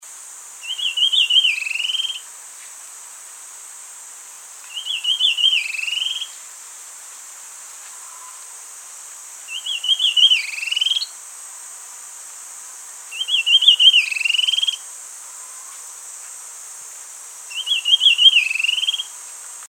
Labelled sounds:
Ashy-headed Greenlet (Hylophilus pectoralis)
- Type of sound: song
- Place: Karanambu Ranch, Guyana
- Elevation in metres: 100
- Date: 2006-11-25 09:38